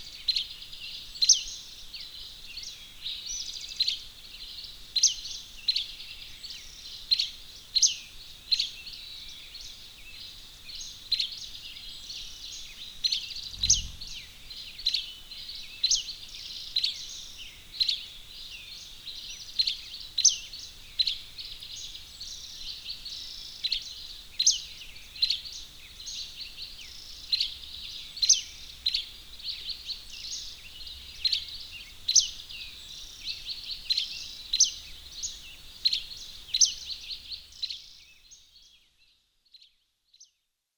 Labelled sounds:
Buff-breasted Flycatcher (Empidonax fulvifrons)
- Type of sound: dawn song